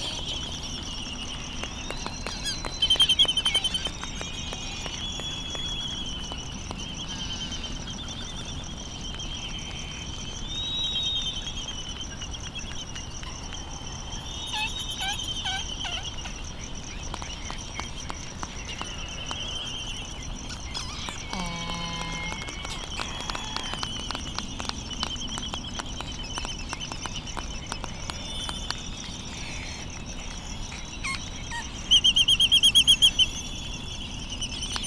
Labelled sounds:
Laysan Albatross (Phoebastria immutabilis)